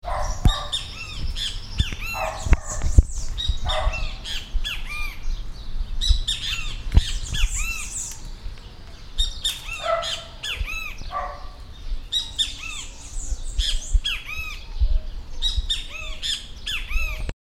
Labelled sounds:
Great Kiskadee (Pitangus sulphuratus)
- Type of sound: song
- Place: Iporá, State of Goiás, Brazil
- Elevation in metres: 600
- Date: 2019-07-05 9:22
- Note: In a square with Erika C. Soares Valadão and Gabriela A. Marçal Franco